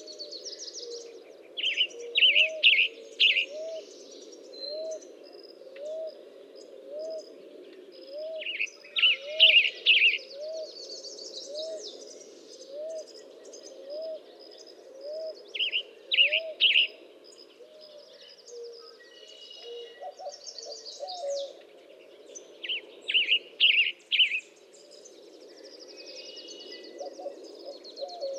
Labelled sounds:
Common Ground Dove (Columbina passerina)
- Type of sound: song